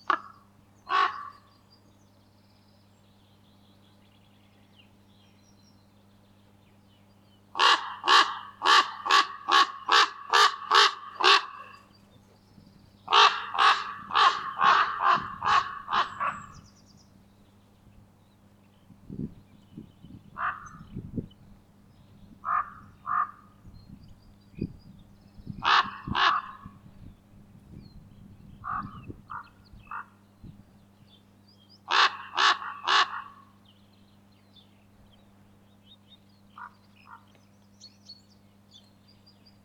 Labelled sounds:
Northern Raven (Corvus corax)
- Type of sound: alarm call